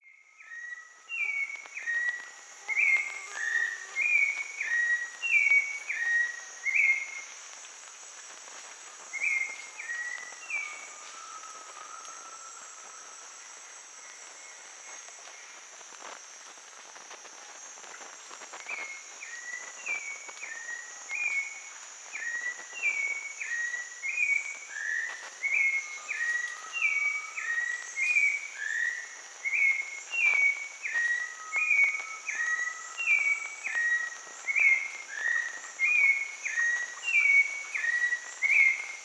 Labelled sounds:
Hauxwell's Thrush (Turdus hauxwelli)
- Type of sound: song
- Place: Reserva Natural Playa Guio, San José del Guaviare, Guaviare, Colombia
- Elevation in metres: 180
- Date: 2013-06-29 06:20
- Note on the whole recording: ID suggested by Dan Lane. Habitat: Second growth lowland forest. Code: 1060. TASCAM DR 100 MKII with internal mic